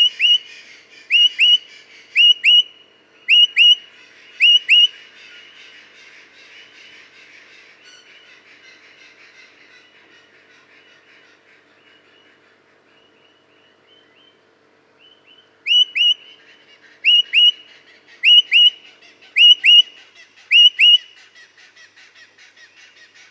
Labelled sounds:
Noisy Miner (Manorina melanocephala)
- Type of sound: call